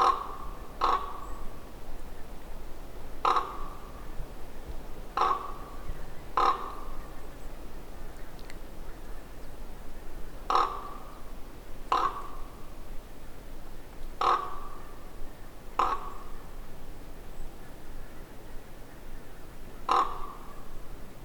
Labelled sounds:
Northern Raven (Corvus corax)
- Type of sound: call